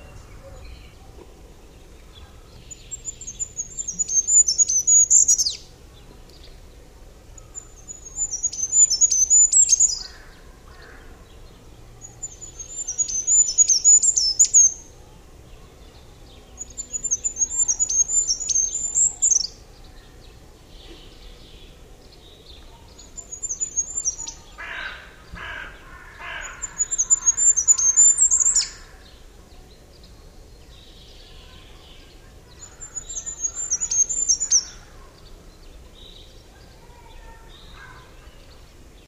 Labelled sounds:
Goldcrest (Regulus regulus)
- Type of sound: song